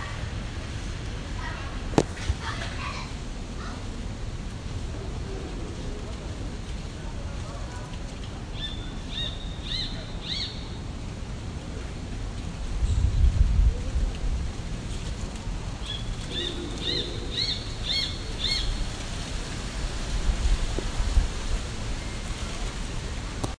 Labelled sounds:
Roadside Hawk (Rupornis magnirostris)
- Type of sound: call